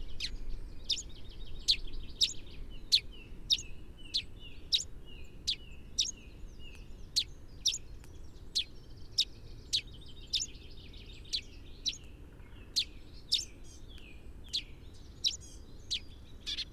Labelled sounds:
Eurasian Tree Sparrow (Passer montanus)
- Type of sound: call